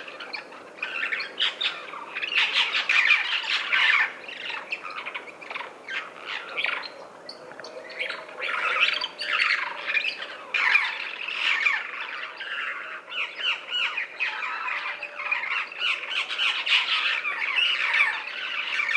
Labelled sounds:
White-fronted Amazon (Amazona albifrons)